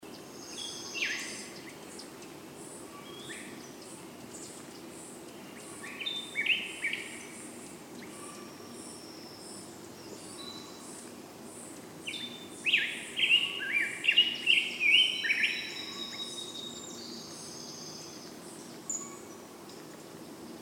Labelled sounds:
Black-headed Grosbeak (Pheucticus melanocephalus)
- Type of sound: song
- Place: Sequim, Clallam County, Washington, United States
- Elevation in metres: 30
- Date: 2018-06-04 13:00
- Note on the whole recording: It was a very birdy location on Primitive trail and lots of birds were singing